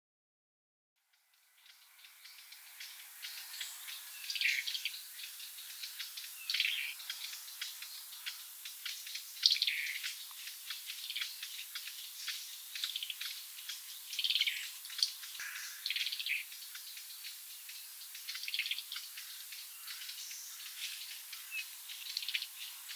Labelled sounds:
European Robin (Erithacus rubecula)
- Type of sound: alarm call, call, schnickern, special call
- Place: forest S, Hagenheim (near Hofstetten), Landsberg/Lech, Oberbayern, Bayern, Germany
- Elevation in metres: 700
- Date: 2018-08-05 05:45